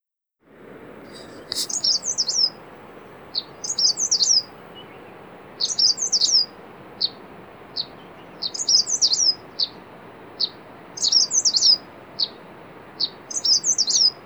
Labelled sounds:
Grey-hooded Warbler (Phylloscopus xanthoschistos)
- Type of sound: song
- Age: adult
- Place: Great Himalayan National Park, Gushaini, Himachal Pradesh, India
- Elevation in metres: 1600
- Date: 2019-05-13 12:00